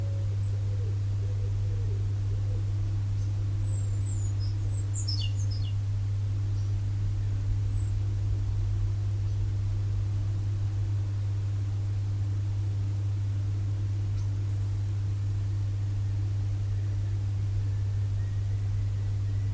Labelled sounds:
Great Tit (Parus major)
- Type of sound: alarm call, call
- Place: Roosendaal, Roosendaal, Noord-Brabant, Netherlands
- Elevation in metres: 10
- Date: 2020-08-16 06:59